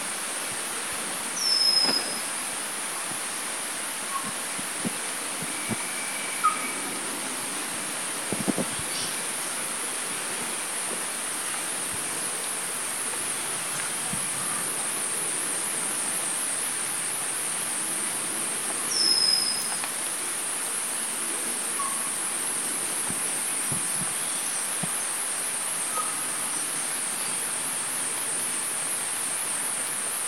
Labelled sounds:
Malayan Whistling Thrush (Myophonus robinsoni)
- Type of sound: call
- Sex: male
- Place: Raub District (near Fraser's Hill), Pahang, Malaysia
- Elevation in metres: 1300
- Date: 2019-10-17 06:45